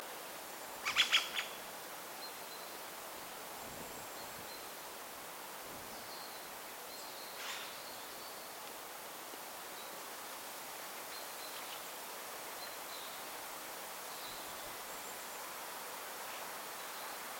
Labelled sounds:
Ring Ouzel (Turdus torquatus)
- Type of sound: call
- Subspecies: alpestris
- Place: Gotha (near Kurort Brotterode), Thüringen, Germany
- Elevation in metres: 900
- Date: 2016-04-19 12:00